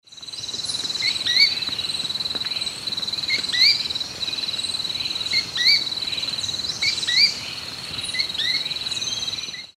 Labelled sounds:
Azara's Spinetail (Synallaxis azarae)
- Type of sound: song
- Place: Argentina Jujuy: PN Calilegua, monolith, Argentina
- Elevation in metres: 1700
- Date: 2000-01-26 07:10